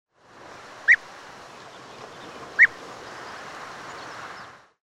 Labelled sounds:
European Bee-eater (Merops apiaster)
- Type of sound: call
- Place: Etosha National Park, Namibia
- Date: 2016-11-15 7:30